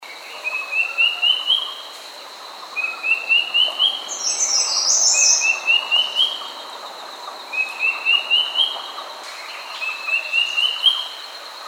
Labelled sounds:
Square-tailed Drongo-Cuckoo (Surniculus lugubris)
- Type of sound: song
- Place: Ta Nung Valley, Da Lat, Vietnam
- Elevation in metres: 1300
- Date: 2018-03-28 09:00
- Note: On broadleaf forest slope above the lake